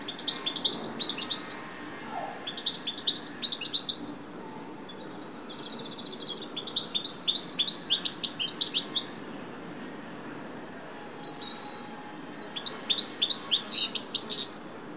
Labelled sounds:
European Goldfinch (Carduelis carduelis)
- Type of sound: song
- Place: Norwich, Norfolk, England, United Kingdom
- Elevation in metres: 10
- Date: 2020-05-26 09:05